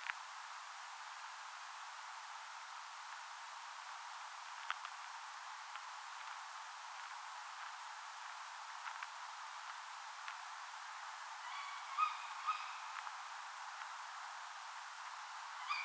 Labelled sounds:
Tawny Owl (Strix aluco)
- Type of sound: call